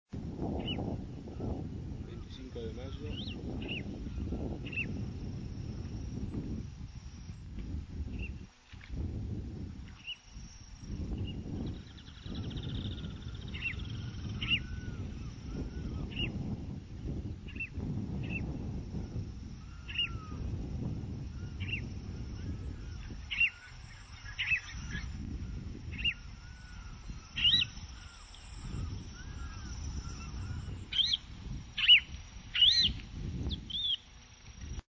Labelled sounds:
Yellow-rumped Marshbird (Pseudoleistes guirahuro)
- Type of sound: flight call
- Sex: female, male
- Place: Estancia S. Juan Poriahu, Corrientes -27.42, -57.11, Argentina
- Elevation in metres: 70
- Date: 1998-05-25 16:30
- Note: Calls of a flying group of 4 marshbirds